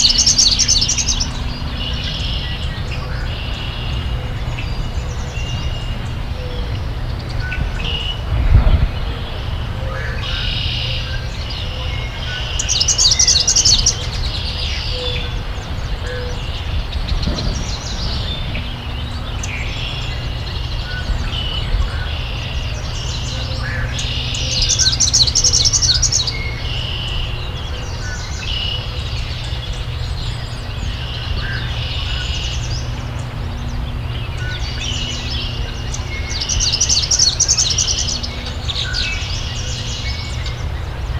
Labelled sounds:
Palm Warbler (Setophaga palmarum)
- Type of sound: call